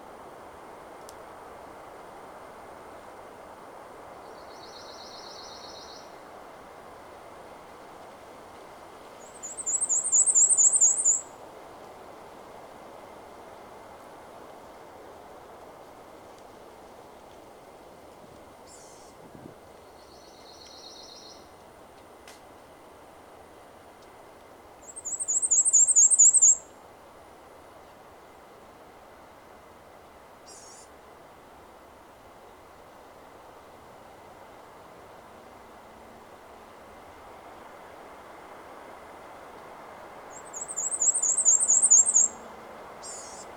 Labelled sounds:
Black-and-white Warbler (Mniotilta varia)
- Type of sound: song